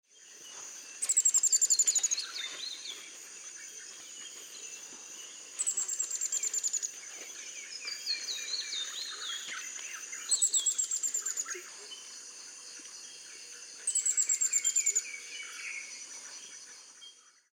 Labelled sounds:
African Piculet (Sasia africana)
- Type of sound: call
- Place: Nsuta Forest, Ghana
- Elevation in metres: 60
- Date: 2017-11-07 08:31